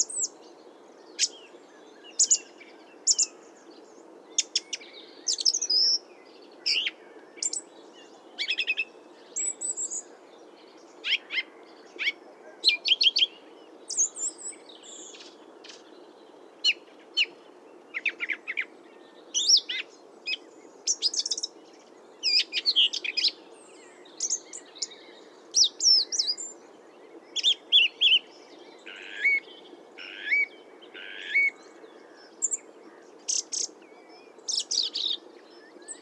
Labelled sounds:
Song Thrush (Turdus philomelos)